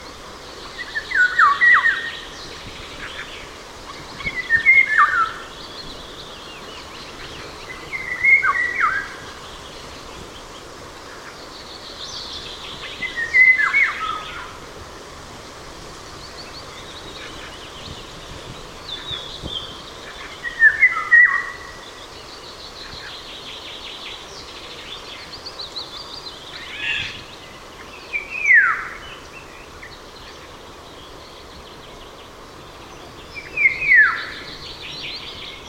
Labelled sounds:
Eurasian Golden Oriole (Oriolus oriolus)
- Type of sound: alarm call, song
- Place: Aldernäset, Sundsvall, Västernorrlands län, Sweden
- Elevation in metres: 0
- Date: 2020-06-09 16:15